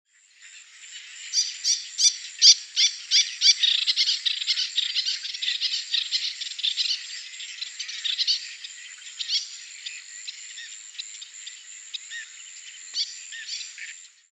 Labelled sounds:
Little Tern (Sternula albifrons)
- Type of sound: flight call, song
- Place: Illa de Mar, Delta de l'Ebre, Catalunya, Spain
- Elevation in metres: 0
- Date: 2022-06-16 20:00